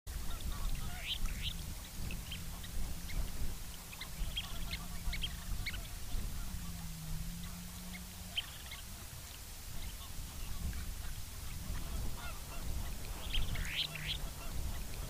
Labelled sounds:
Kentish Plover (Charadrius alexandrinus)
- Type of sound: call, song
- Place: salinas de bonanza, sanlúcar de barrameda, cádiz, andalucía, Spain
- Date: 2016-06-18